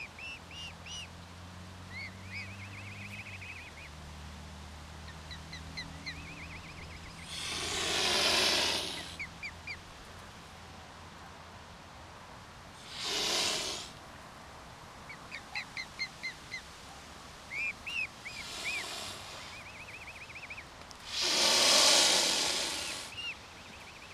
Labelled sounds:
Mute Swan (Cygnus olor)